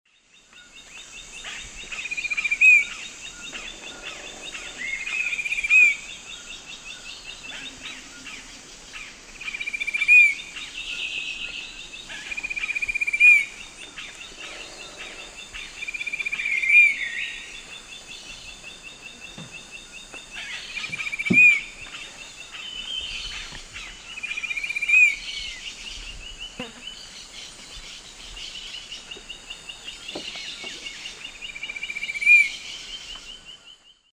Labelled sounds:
Spot-winged Antshrike (Pygiptila stellaris)
- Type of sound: song
- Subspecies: maculipennis
- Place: Sucumbíos: 'Sacha Lodge', n bank Río Napo, Ecuador
- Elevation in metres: 220